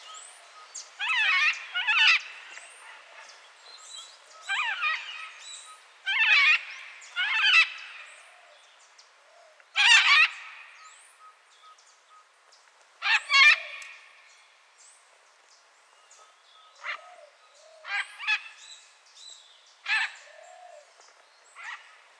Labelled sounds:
Red-and-green Macaw (Ara chloropterus)
- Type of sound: call
- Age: adult
- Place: below Sadiri Lodge, Bolivia
- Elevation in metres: 700
- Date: 2023-11-04 08:42
- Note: two pairs calling in flight